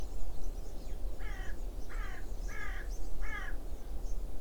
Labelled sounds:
Hooded Crow (Corvus cornix)
- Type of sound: flight call
- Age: adult
- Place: Kristinelund, Mörbylånga Municipality, Kalmar län, Sweden
- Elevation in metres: 20
- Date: 2022-05-15 05:42